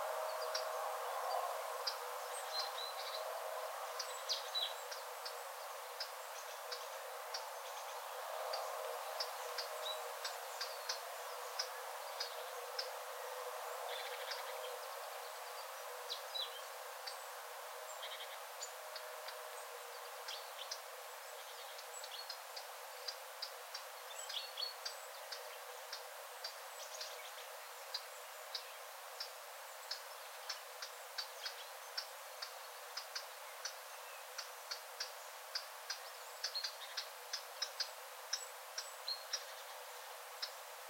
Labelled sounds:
Eurasian Blackcap (Sylvia atricapilla)
- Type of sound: alarm call